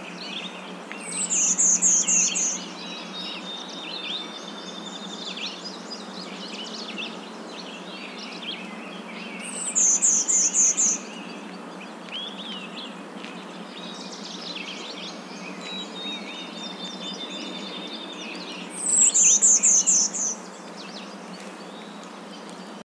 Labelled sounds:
Golden-winged Warbler (Vermivora chrysoptera)
- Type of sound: song